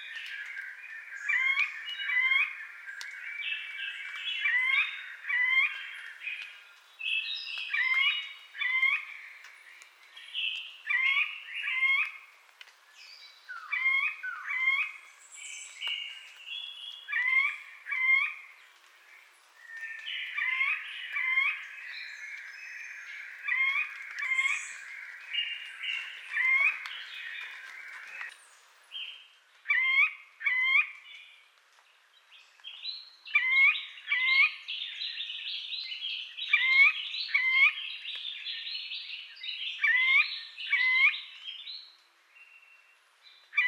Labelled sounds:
Ruddy Foliage-gleaner (Clibanornis rubiginosus)
- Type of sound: call